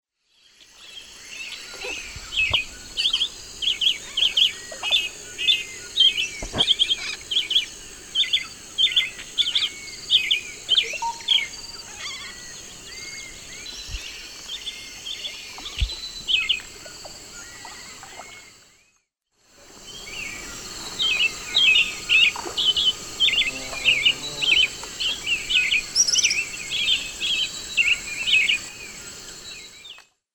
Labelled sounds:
Black-billed Thrush (Turdus ignobilis)
- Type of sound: song
- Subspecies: debilis
- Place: Orellana: Laguna Añangu ('Napo Wildlife Center'), s-bank Río Napo, Ecuador
- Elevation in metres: 235